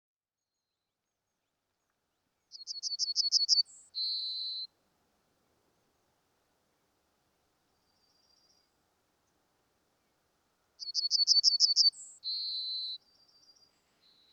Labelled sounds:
Yellowhammer (Emberiza citrinella)
- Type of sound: song
- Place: Korvbo, Falun Municipality, Dalarnas län, Sweden
- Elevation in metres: 140
- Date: 2021-03-13 16:30